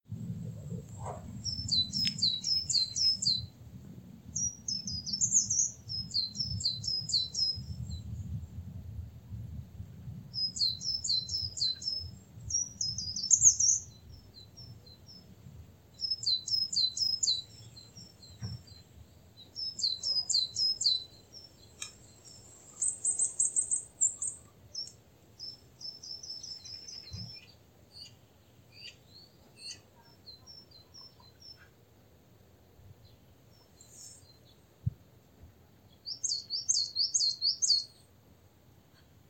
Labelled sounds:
Coal Tit (Periparus ater)
- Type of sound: song
- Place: Cuenca Alta del Manzanares (near Soto del Real), Madrid, Comunidad de Madrid, Spain
- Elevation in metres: 950
- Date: 2020-03-26 10:12
- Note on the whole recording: Grabado en urbanización de baja densidad de población con abundante arbolado